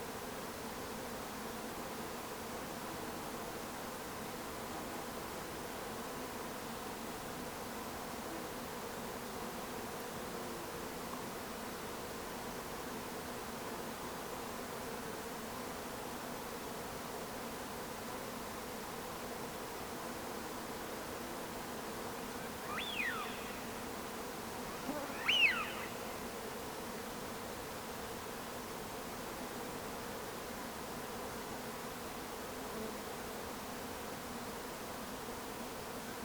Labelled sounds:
Eurasian Wigeon (Mareca penelope)
- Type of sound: song